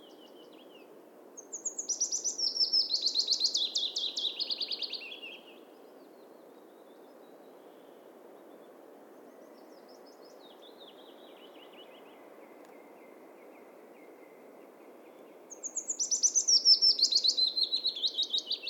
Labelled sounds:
Willow Warbler (Phylloscopus trochilus)
- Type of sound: song